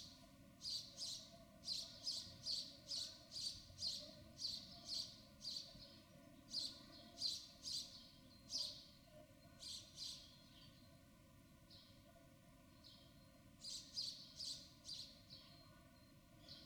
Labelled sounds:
House Sparrow (Passer domesticus)